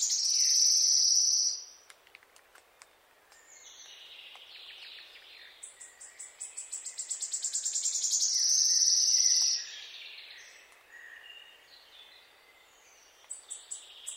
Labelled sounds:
Wood Warbler (Phylloscopus sibilatrix)
- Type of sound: song